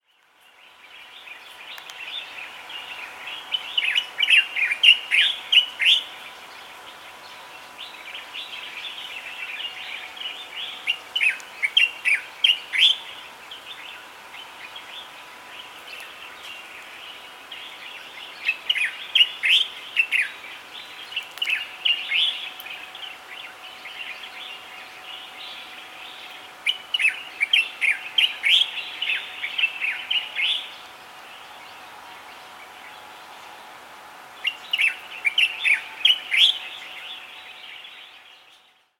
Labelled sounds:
Common Bulbul (Pycnonotus barbatus)
- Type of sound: song
- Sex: male
- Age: adult
- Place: Marrakech, Morocco
- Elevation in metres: 460
- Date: 2019-10-07 07:00